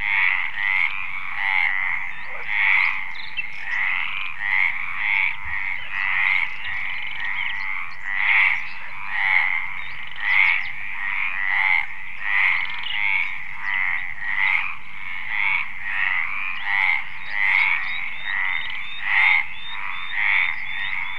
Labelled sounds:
Baillon's Crake (Zapornia pusilla)